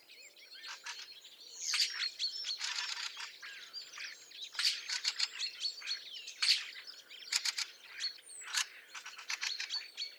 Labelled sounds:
Common Starling (Sturnus vulgaris)
- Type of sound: song